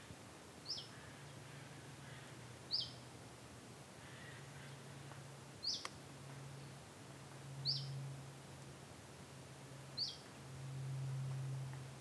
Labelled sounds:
Common Chiffchaff (Phylloscopus collybita)
- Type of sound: call